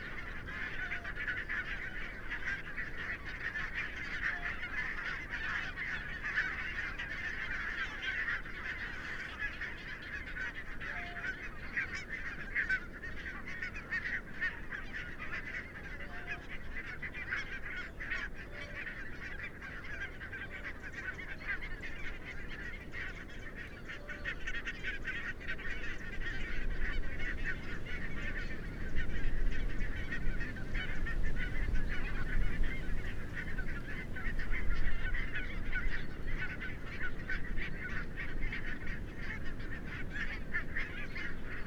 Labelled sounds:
Barnacle Goose (Branta leucopsis)